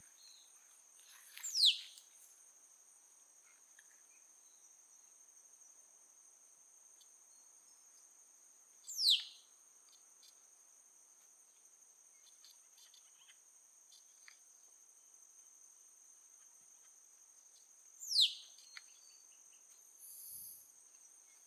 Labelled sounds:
South Melanesian Cuckooshrike (Coracina caledonica)
- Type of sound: call
- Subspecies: seiuncta
- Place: Ipota gardens, Vanuatu
- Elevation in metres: 45
- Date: 2020-12-27 05:51